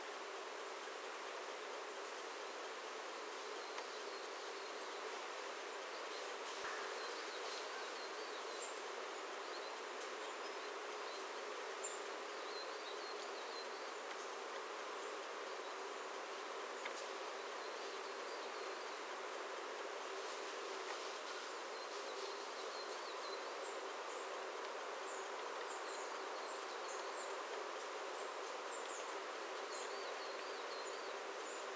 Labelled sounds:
Great Tit (Parus major)
- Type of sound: song